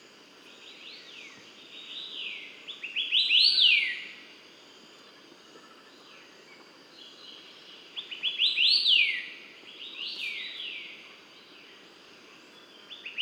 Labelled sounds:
White-eared Sibia (Heterophasia auricularis)
- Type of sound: song
- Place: Nanheng, Taiwan
- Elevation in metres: 1500
- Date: 2020-06-16 08:30